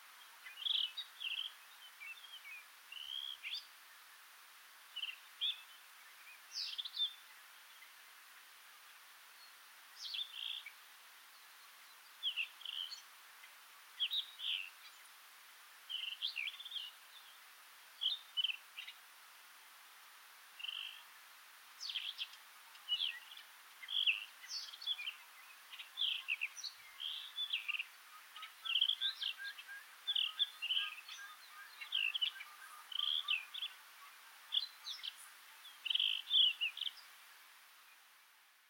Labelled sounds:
Rufous-tailed Scrub Robin (Cercotrichas galactotes)
- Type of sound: song